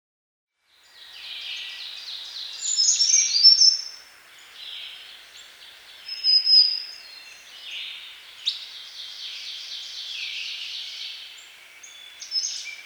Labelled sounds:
Brown Creeper (Certhia americana)
- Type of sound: song
- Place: Road 2182, Nicolet National Forest (north of Argonne), Wisconsin, United States
- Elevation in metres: 500
- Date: 2011-05-24 11:30
- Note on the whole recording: a noisy mix